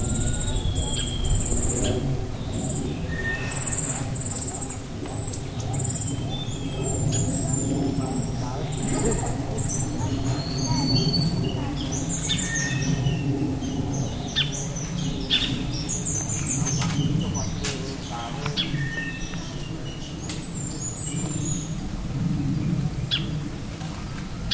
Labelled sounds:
White-bellied Fantail (Rhipidura euryura)
- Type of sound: call